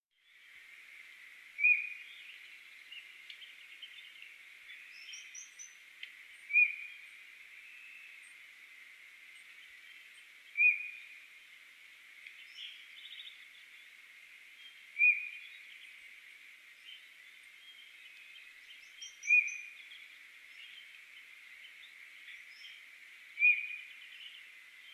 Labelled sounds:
Oxapampa Antpitta (Grallaria centralis)